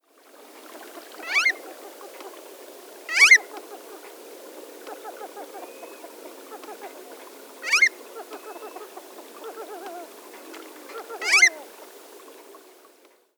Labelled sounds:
Andean Flicker (Colaptes rupicola)
- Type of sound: alarm call, call
- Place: Parinacota, XV Region, Chile
- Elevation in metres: 4400
- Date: 2019-08-03 08:00